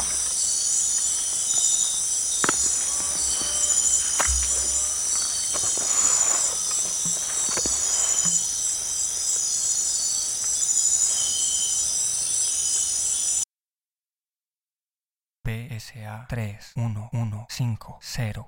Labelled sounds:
Slaty-backed Forest Falcon (Micrastur mirandollei)
- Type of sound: song